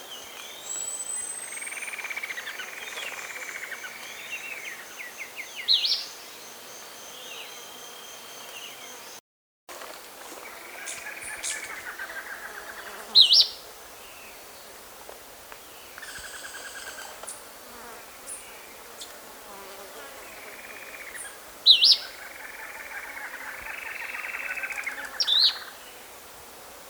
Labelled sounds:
Greenish Elaenia (Myiopagis viridicata)
- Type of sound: song